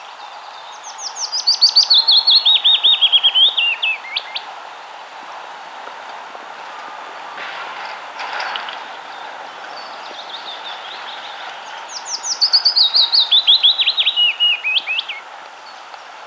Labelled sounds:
Willow Warbler (Phylloscopus trochilus)
- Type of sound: song
- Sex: male
- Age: adult
- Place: Bor, Borskiy Rayon, Nizhegorodskaya oblast', Russian Federation
- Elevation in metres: 70
- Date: 2020-05-05 10:35